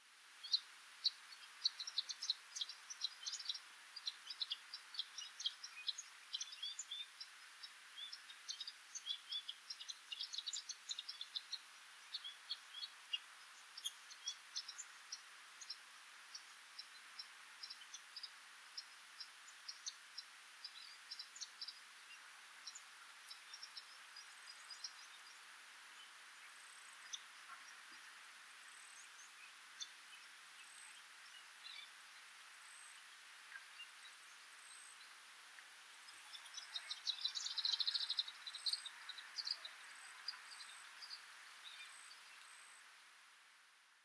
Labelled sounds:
African Silverbill (Euodice cantans)
- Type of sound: call
- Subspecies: cantans
- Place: Guereo, Thiès, Senegal
- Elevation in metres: 0
- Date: 2016-05-16 08:00
- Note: Ca. 6 birds calling while feeding on the ground, then flying off